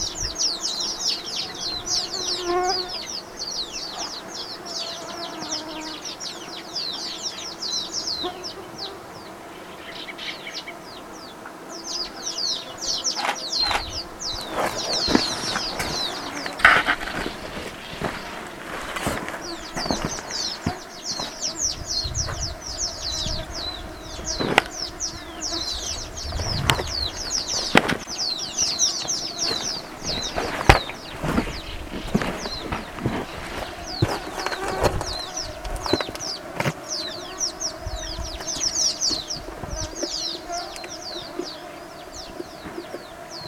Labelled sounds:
Siberian House Martin (Delichon lagopodum)